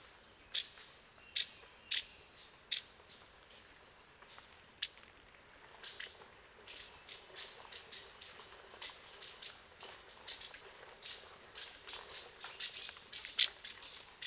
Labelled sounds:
Dusky-faced Tanager (Mitrospingus cassinii)
- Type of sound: call